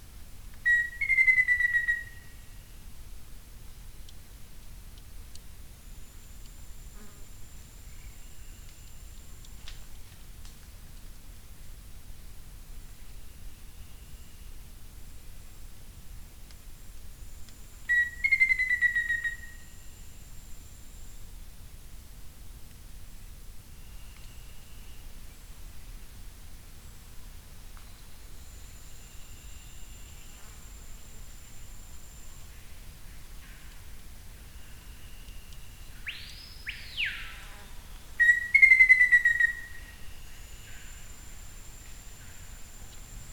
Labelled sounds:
Black-faced Antthrush (Formicarius analis)
- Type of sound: song